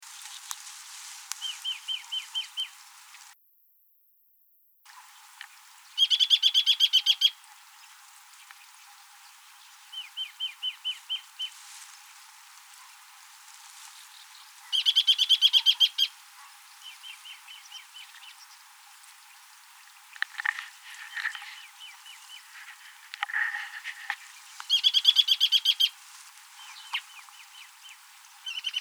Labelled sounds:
Reed Parrotbill (Calamornis heudei)
- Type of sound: song
- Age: juvenile
- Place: Dongtan Nature Reserve, Chongming Island, Jiangsu Province, China
- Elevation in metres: 0
- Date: 2012-06-10 11:30